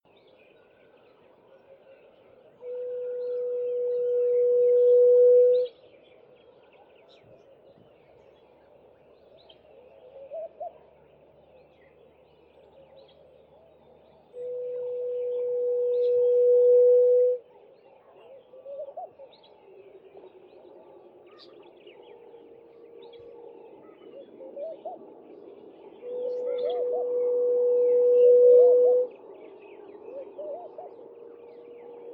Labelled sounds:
Buff-spotted Flufftail (Sarothrura elegans)
- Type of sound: call, dawn song
- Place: Grahamstown Aerodrome (near Makhanda), Western District, Eastern Cape, South Africa
- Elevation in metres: 650
- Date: 2021-11-01 05:30